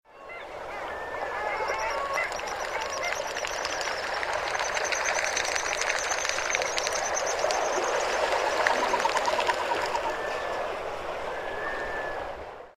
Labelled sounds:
Black Scoter (Melanitta americana)
- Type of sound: wing noise
- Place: Avalon, Cape May County, New Jersey, United States
- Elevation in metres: 0
- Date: 2014-03-02 08:30
- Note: 5 m in short flight